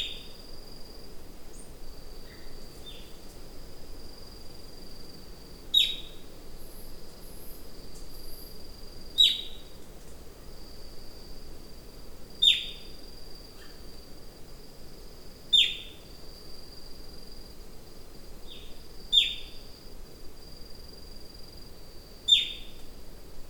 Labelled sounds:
Rufous-capped Antthrush (Formicarius colma)
- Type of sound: call